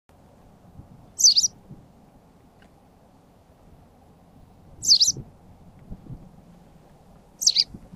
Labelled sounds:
White Wagtail (Motacilla alba)
- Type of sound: call
- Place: Dahme-Spreewald (near Heidesee), Brandenburg, Germany
- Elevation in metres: 40
- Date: 2015-03-20 13:30